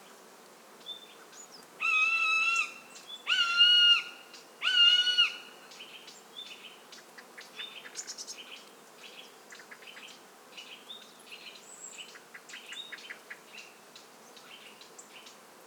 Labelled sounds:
Common Buzzard (Buteo buteo)
- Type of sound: begging call